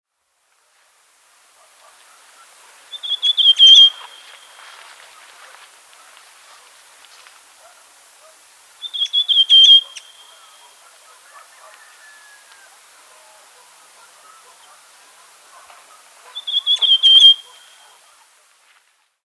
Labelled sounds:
Rufous Sibia (Heterophasia capistrata)
- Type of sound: song
- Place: Naini Tal, India
- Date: 1997-01-31